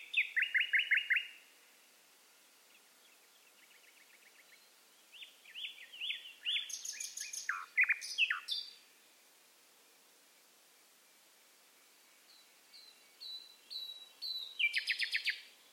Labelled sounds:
Common Nightingale (Luscinia megarhynchos)
- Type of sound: song